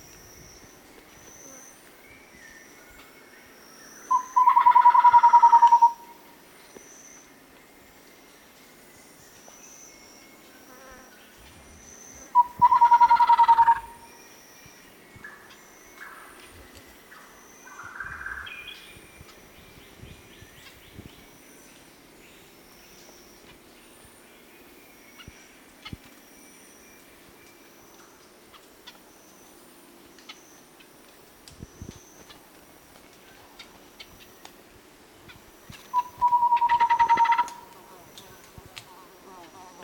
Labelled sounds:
Grey-hooded Babbler (Cyanoderma bicolor)
- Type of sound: call